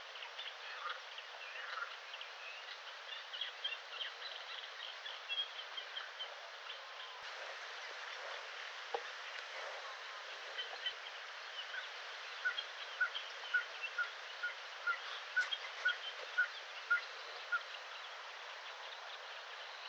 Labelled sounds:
Little Crake (Zapornia parva)
- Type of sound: song